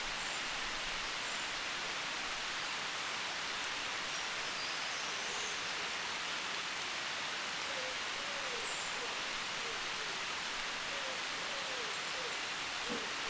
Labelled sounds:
Short-toed Treecreeper (Certhia brachydactyla)
- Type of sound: song